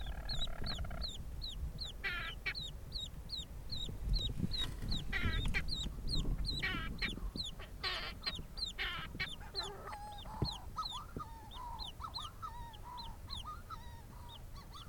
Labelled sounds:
European Storm Petrel (Hydrobates pelagicus)